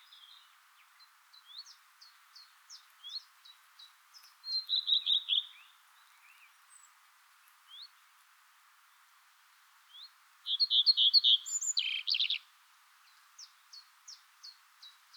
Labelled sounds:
Common Redstart (Phoenicurus phoenicurus)
- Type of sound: song